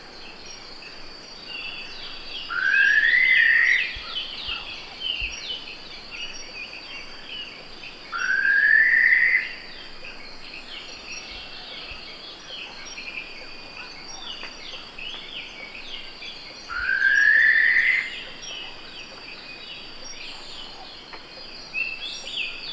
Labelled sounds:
Black-faced Pitta (Pitta anerythra)
- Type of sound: song